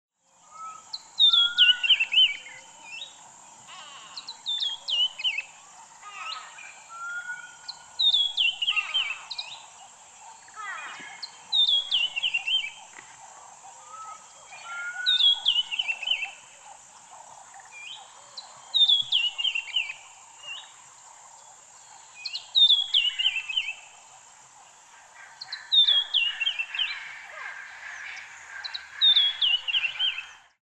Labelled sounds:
White-browed Scrub Robin (Cercotrichas leucophrys)